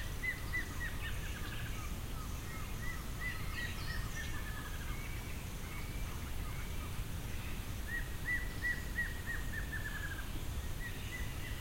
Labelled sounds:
Plain Antvireo (Dysithamnus mentalis)
- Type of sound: song